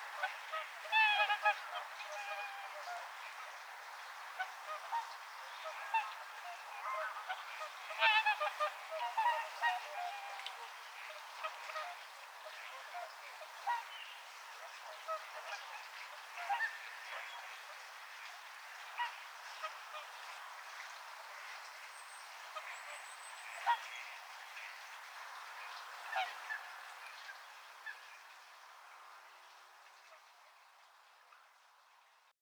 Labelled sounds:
Whooper Swan (Cygnus cygnus)